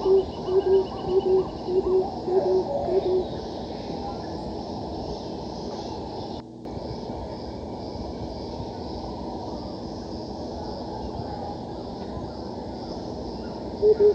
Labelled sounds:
Gilded Barbet (Capito auratus)
- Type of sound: song